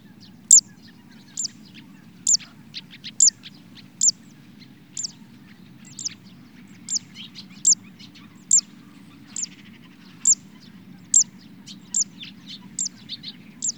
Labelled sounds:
Zitting Cisticola (Cisticola juncidis)
- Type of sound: song